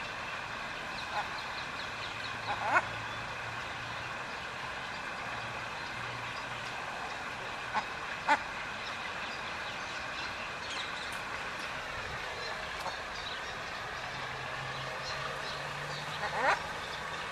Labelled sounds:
Common Shelduck (Tadorna tadorna)
- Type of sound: call